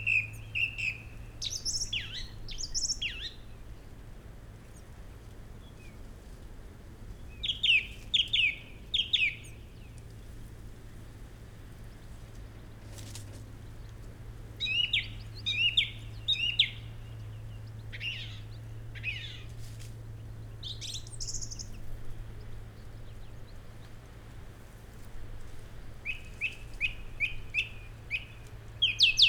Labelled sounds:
Song Thrush (Turdus philomelos)
- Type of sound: song